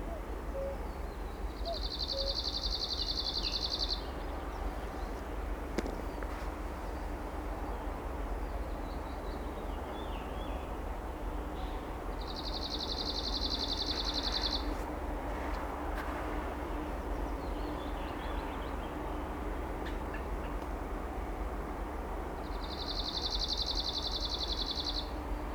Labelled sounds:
Arctic Warbler (Phylloscopus borealis)
- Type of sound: song